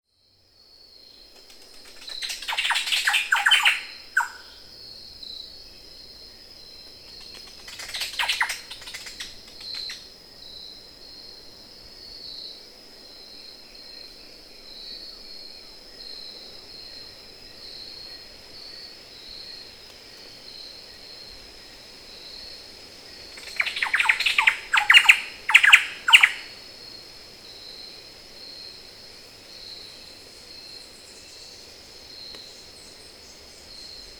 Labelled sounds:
Thrush-like Wren (Campylorhynchus turdinus)
- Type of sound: call, song
- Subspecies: turdinus
- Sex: male, uncertain
- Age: adult
- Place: RPPN Serra Bonita, Brazil
- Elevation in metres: 850
- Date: 2020-08-03 06:00